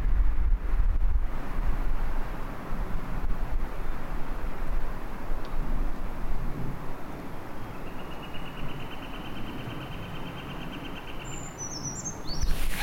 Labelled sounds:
Brown Creeper (Certhia americana)
- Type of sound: song